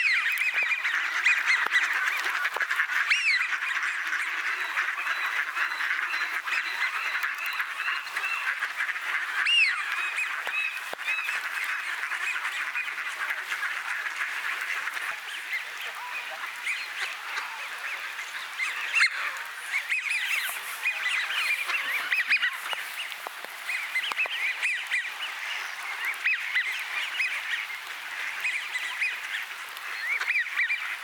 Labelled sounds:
Eurasian Wigeon (Mareca penelope)
- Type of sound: call
- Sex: male
- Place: Victoria, Capital, British Columbia, Canada
- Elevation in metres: 20
- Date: 2017-12-25 11:00